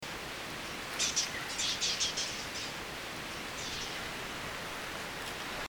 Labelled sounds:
Brown-backed Honeybird (Prodotiscus regulus)
- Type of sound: call
- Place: North Swaka Forest Reserve, Mkushi, Central Province, Zambia
- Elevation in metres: 1200
- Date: 2023-09-03
- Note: probably agitated due to playback